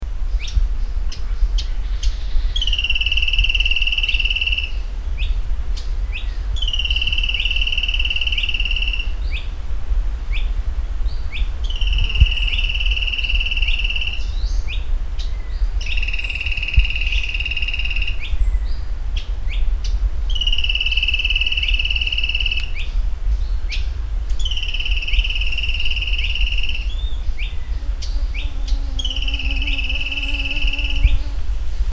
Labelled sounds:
Trilling Gnatwren (Ramphocaenus melanurus)
- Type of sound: song
- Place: Campos Amazônicos National Park, Machadinho d'Oeste, Rondônia, Brazil
- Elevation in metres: 100
- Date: 2013-10-05 10:48
- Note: Várzea forest. Rio Machado right margin